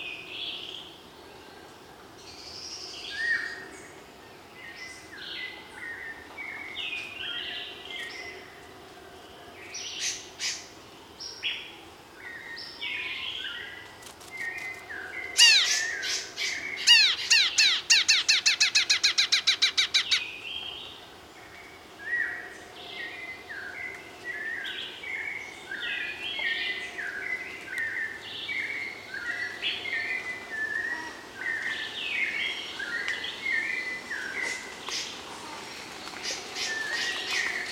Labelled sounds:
Grey-hooded Flycatcher (Mionectes rufiventris)